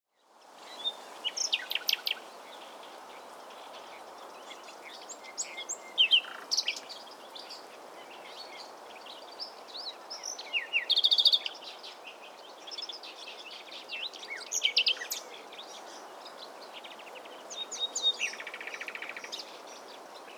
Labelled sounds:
Common Nightingale (Luscinia megarhynchos)
- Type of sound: song
- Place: Castelnau-d'Aude, Aude, Occitanie, France
- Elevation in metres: 50
- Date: 2022-05-24 10:30